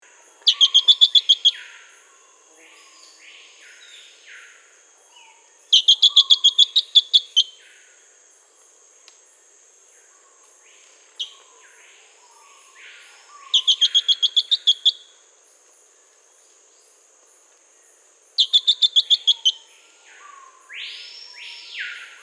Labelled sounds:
Dwarf Tyrant-Manakin (Tyranneutes stolzmanni)
- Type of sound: call
- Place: Cristalino Jungle Lodge, MT, Brazil
- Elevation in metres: 250
- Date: 2009-09-20 07:30